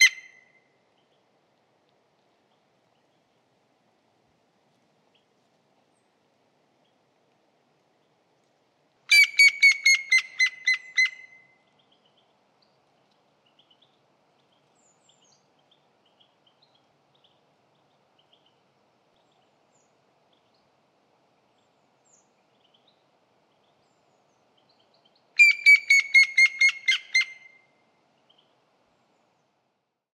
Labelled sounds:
Grey-headed Woodpecker (Picus canus)
- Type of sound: song